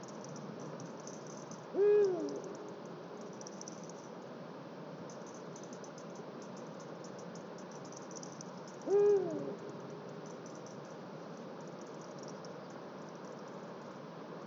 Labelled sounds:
Eurasian Eagle-Owl (Bubo bubo)
- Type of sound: song